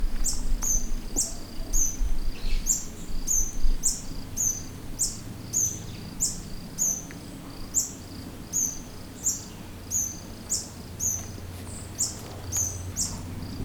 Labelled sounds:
Scale-throated Hermit (Phaethornis eurynome)
- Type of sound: song
- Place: Paranapiacaba, Santo André, São Paulo State, Brazil
- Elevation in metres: 850
- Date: 2016-07-03 9:55